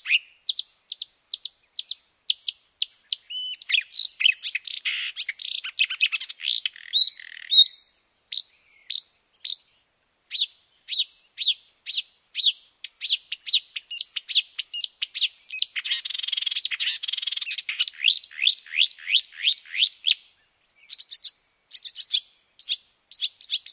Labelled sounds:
Marsh Warbler (Acrocephalus palustris)